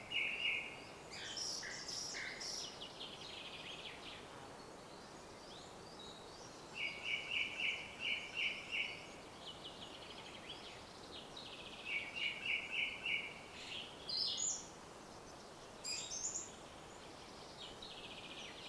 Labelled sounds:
Song Thrush (Turdus philomelos)
- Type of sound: song